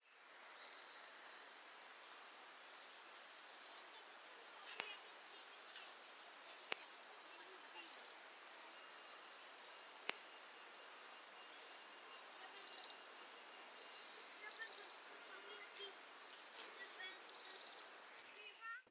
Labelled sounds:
Red-breasted Flycatcher (Ficedula parva)
- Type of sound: alarm call
- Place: Gmina Krokowa (near Dębki), Powiat pucki, Pomorskie, Poland
- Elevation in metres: 10
- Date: 2016-07-22 15:00